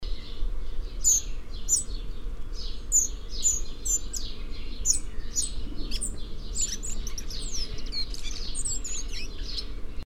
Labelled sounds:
Spotted Flycatcher (Muscicapa striata)
- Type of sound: song
- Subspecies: striata
- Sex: male
- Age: adult
- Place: Porto Valtravaglia (near Castello), Provincia di Varese, Lombardia, Italy
- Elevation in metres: 320
- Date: 2016-05-18 07:30